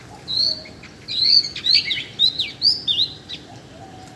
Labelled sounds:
Rufous-banded Honeyeater (Conopophila albogularis)
- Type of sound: song
- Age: adult
- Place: Charles Darwin University, Darwin Municipality, Northern Territory, Australia
- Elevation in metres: 10
- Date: 2021-04-21 09:36